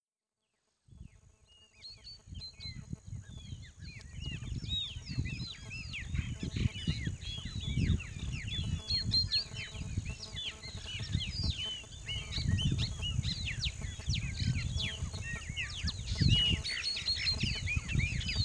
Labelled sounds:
Chopi Blackbird (Gnorimopsar chopi)
- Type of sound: song
- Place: Fachinal, Misiónes, Argentina
- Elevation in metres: 170
- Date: 2015-06-27 15:00
- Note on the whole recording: Bandada de 20 individuos vocalizando desde un Espinillo (Acacia caven) a 200 metros de distancia antes de llegar a la localidad de Fachinal, Provincia de Misiones. Registro obtenido en zona urbanizada